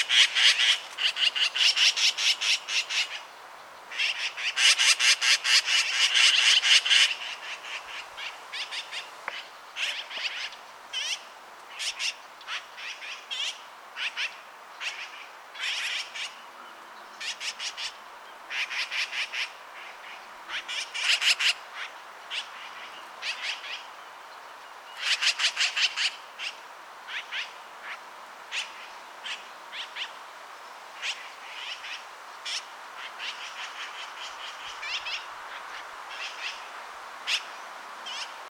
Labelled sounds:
Yellow-billed Magpie (Pica nuttalli)
- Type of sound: call